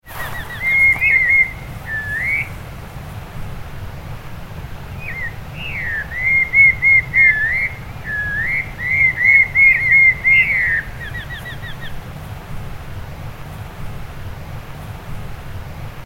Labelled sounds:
Plain Laughingthrush (Pterorhinus davidi)
- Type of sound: call
- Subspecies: concolor
- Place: Baxi Forest, Sichuan Sheng, China
- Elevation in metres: 3000
- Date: 2017-11-13 09:30